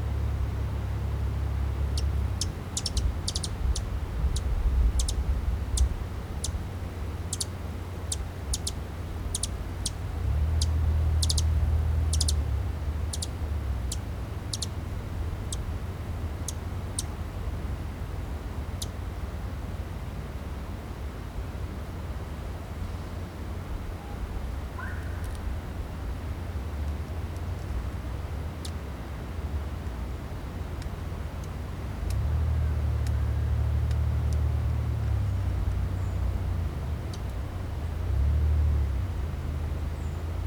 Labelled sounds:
White-eared Hummingbird (Basilinna leucotis)